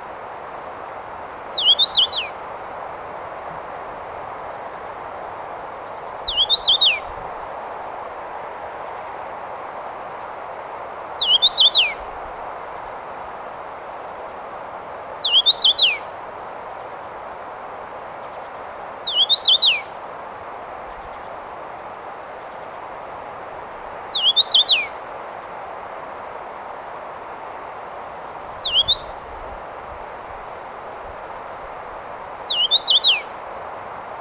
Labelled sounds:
Common Rosefinch (Carpodacus erythrinus)
- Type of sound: song